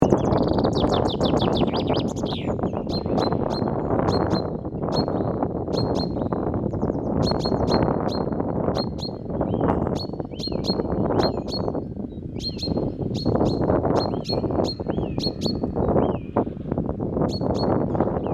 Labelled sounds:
Common Chaffinch (Fringilla coelebs)
- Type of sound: call, song
- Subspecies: coelebs
- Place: Toky, Pidvolochys'kyi district, Ternopil's'ka oblast, Ukraine
- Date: 2021-03-28 12:26